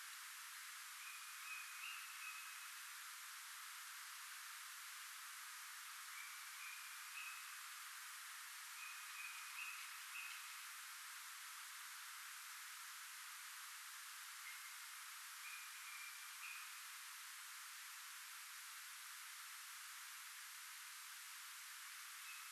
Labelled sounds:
Northern Goshawk (Accipiter gentilis)
- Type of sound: call